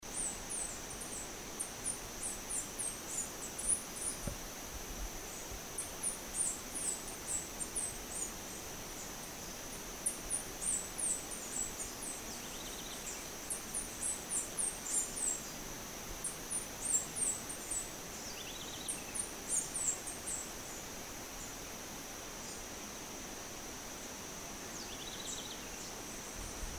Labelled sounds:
Golden-winged Sparrow (Arremon schlegeli)
- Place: Minca. Magdalena, Colombia
- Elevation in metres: 800
- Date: 2010-09-20 9:10